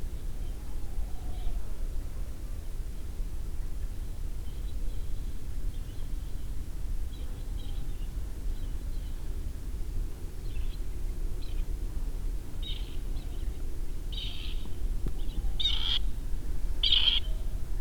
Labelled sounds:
Grey Partridge (Perdix perdix)
- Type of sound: call